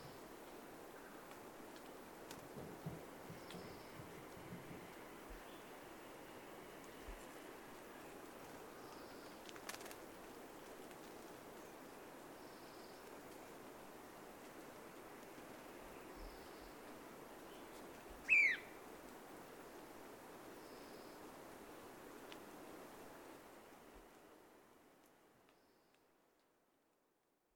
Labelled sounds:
Chilean Elaenia (Elaenia chilensis)
- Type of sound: song